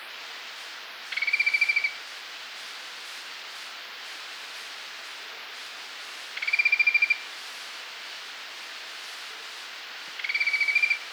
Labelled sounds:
Zimmer's Tody-Tyrant (Hemitriccus minimus)
- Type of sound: song
- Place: Rio do Coco, Parque Estadual do Cantão, Pium, Tocantins, Brazil
- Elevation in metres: 140
- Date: 1999-09-16 10:40
- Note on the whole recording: DCB 274-2